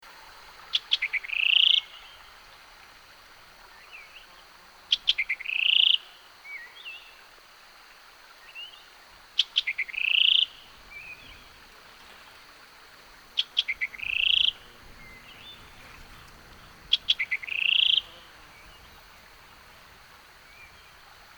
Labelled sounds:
African Yellow Warbler (Iduna natalensis)
- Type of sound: song
- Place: Minunu Hut, Mt. Mulanje, Southern Region, Malawi
- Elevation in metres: 2000
- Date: 2023-09-30